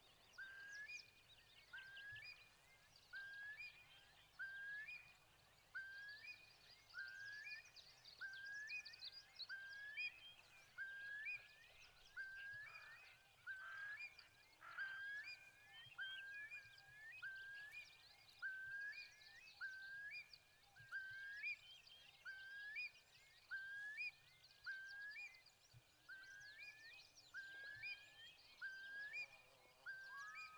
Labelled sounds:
Eurasian Curlew (Numenius arquata)